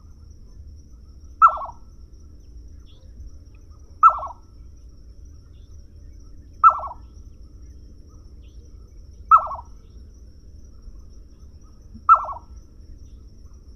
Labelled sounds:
Jerdon's Nightjar (Caprimulgus atripennis)
- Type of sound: call